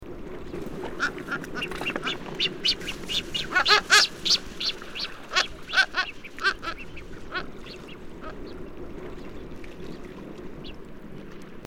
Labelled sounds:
Kelp Goose (Chloephaga hybrida)
- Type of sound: call
- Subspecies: hybrida
- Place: Ushuaia, Tierra del Fuego, Argentina
- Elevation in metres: 0
- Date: 2011-11-01 17:00
- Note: calls from a pair of birds flushing